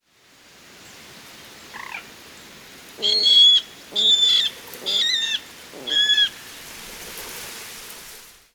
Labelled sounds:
Water Rail (Rallus aquaticus)
- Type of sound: song
- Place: Marjal dels Moros (Sagunt), Valencia, Comunidad Valenciana, Spain
- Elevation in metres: 0
- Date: 2020-06-11 11:23
- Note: Grabado en el margen de carrizo de una zona inundada con isletas de carrizal y Tamarix